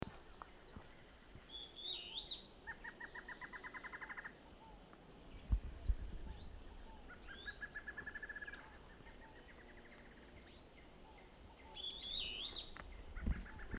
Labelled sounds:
Stripe-backed Antbird (Myrmorchilus strigilatus)
- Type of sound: song
- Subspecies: strigilatus
- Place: Lapa Grande State Park, Montes Claros, Minas Gerais, Brazil
- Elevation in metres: 850
- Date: 2022-02-26 07:00